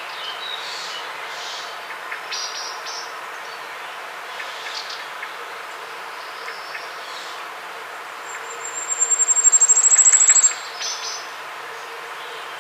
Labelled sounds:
Common Firecrest (Regulus ignicapilla)
- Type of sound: song